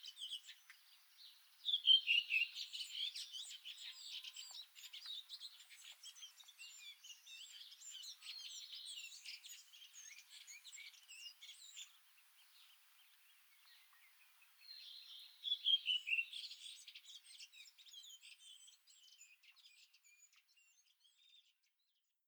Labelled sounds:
Redwing (Turdus iliacus)
- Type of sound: song